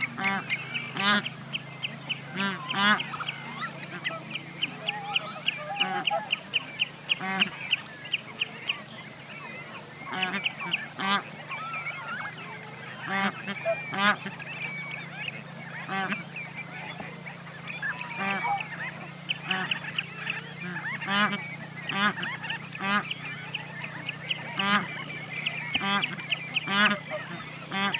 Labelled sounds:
Bar-headed Goose (Anser indicus)
- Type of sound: call